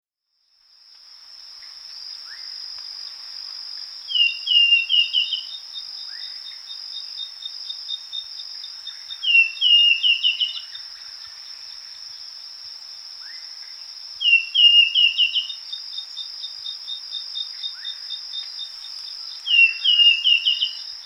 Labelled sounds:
Recurve-billed Bushbird (Clytoctantes alixii)
- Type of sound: song
- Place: RNA Reinita Cielo Azul, San Vicente de Chucurí, Santander, Colombia, 1900m, N
- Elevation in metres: 1900
- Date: 2011-01-30 16:00